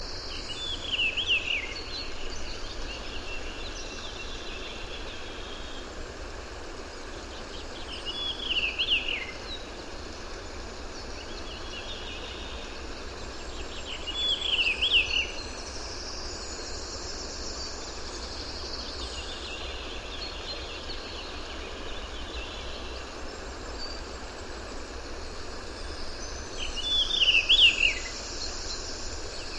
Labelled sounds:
Blue Rock Thrush (Monticola solitarius)
- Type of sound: song
- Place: Ille-sur-Têt, Pyrénées-Orientales, Occitanie, France
- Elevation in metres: 170
- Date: 2017-05-29 15:00